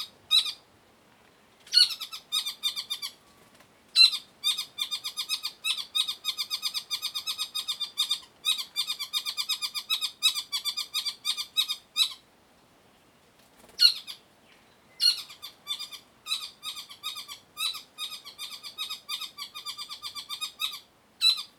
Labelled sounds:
North Island Saddleback (Philesturnus rufusater)
- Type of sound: call